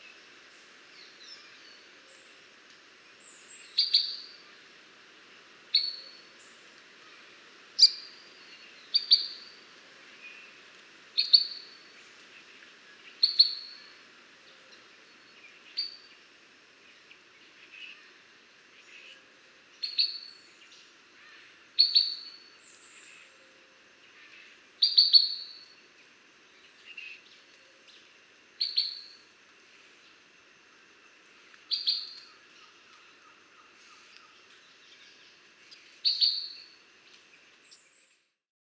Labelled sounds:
Chestnut-rumped Woodcreeper (Xiphorhynchus pardalotus)